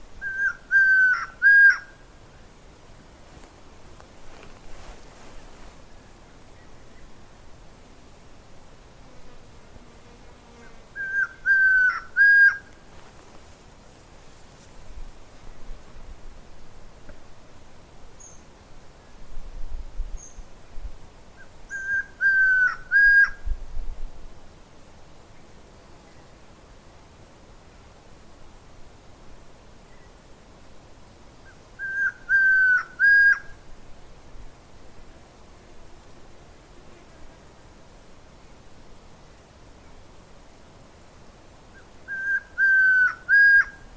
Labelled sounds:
Chestnut-crowned Antpitta (Grallaria ruficapilla)
- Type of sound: song
- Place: Yanayacu Biol. Stat., Cosanga, Provincia de Napo, Ecuador
- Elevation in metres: 2100
- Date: 2009-11-02 14:30